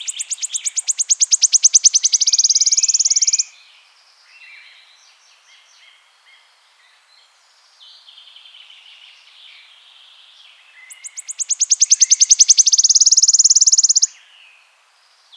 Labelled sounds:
Wood Warbler (Phylloscopus sibilatrix)
- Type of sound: song